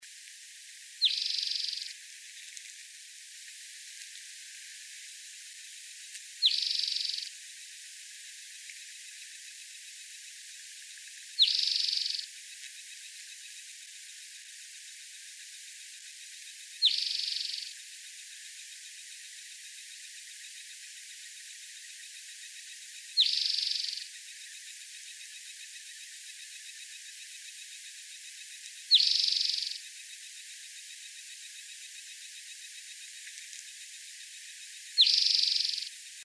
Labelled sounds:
Spotted Towhee (Pipilo maculatus)
- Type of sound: song
- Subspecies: falcinellus
- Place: Olancha Pass Trail, Inyo, California, United States
- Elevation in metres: 1900
- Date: 1995-05-19